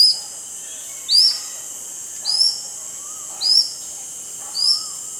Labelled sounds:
Crested Goshawk (Accipiter trivirgatus)
- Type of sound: call
- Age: juvenile
- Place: Pasir Ris Park, Singapore
- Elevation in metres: 10
- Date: 2022-03-18 09:06